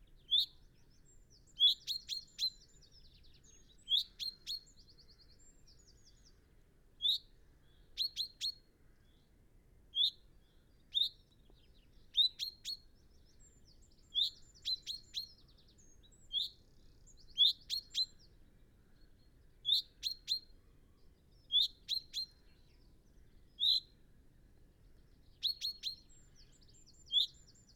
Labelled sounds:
Common Chaffinch (Fringilla coelebs)